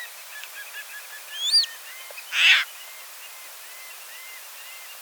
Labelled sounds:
Caspian Tern (Hydroprogne caspia)
- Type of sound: call
- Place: Paredones, Ahome, Sinaloa, Mexico
- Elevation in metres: 0
- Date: 2020-06-25 19:00